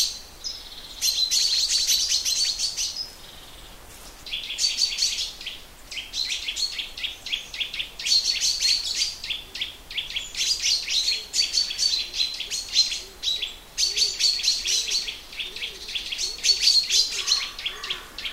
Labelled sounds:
Common Chaffinch (Fringilla coelebs)
- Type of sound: alarm call